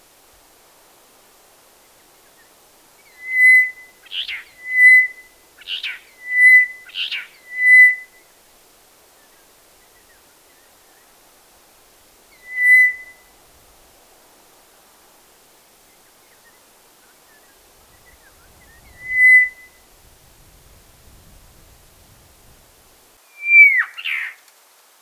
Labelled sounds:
White-tailed Shrike (Lanioturdus torquatus)
- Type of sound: song